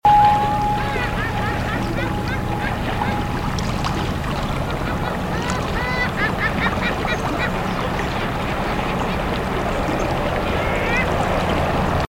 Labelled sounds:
Heermann's Gull (Larus heermanni)
- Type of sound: Recorded on a Marantz PMD661 recorder using a Sennheiser ME66 microphone. playback-used:no